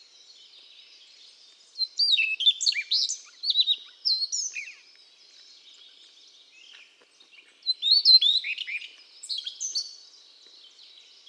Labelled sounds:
Siberian Rubythroat (Calliope calliope)
- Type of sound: song
- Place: Road to Teplie Ozera, Irkutsk Oblast, Russian Federation
- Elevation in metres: 480
- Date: 2019-06-21 05:00